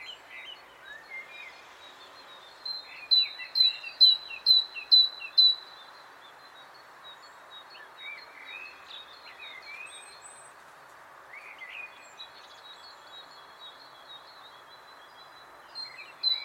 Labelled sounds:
Great Tit (Parus major)